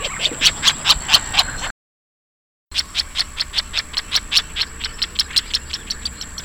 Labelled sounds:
Northern Jacana (Jacana spinosa)
- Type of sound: call
- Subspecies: spinosa
- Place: Guarumal, Alanje, Provincia de Chiriquí, Panama
- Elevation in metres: 10
- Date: 2018-06-12 18:43
- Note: Two cuts from one individual male bird. Responded to playback along with two other males and one female. Birds were working flooded rice fields adjacent to a small pond